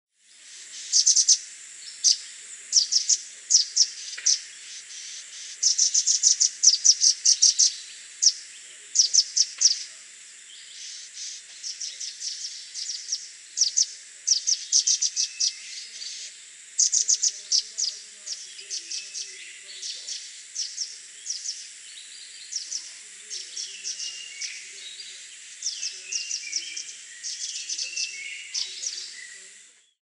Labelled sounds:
Velvet-fronted Nuthatch (Sitta frontalis)
- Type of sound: call
- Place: Kawag Danum, Sabah, Borneo, Malaysia
- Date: 2017-02-14 16:00